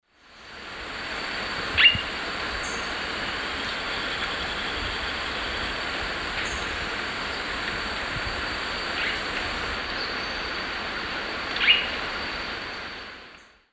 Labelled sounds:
Blue-rumped Manakin (Lepidothrix isidorei)
- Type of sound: call, female-plumaged bird
- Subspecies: isidorei
- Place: Napo: km 11.6 Narupa-Loreto road, Ecuador
- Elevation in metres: 1300
- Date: 1994-09-25